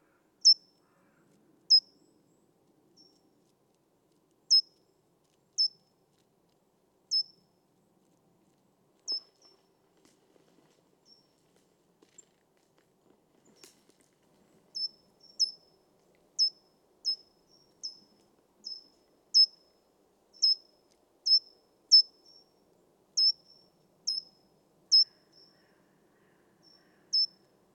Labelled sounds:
Short-toed Treecreeper (Certhia brachydactyla)
- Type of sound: call